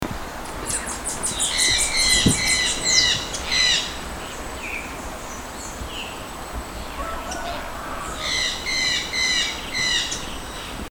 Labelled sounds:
Golden-capped Parakeet (Aratinga auricapillus)
- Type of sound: call
- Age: adult
- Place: Itacaré, Bahia, Brazil
- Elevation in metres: 100
- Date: 2022-09-17 15:00